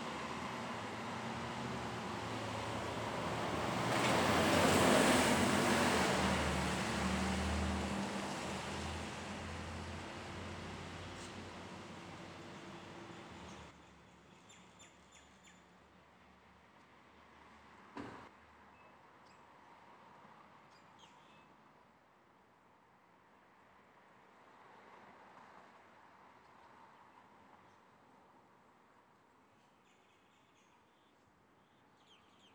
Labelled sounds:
Common Myna (Acridotheres tristis)
- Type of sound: song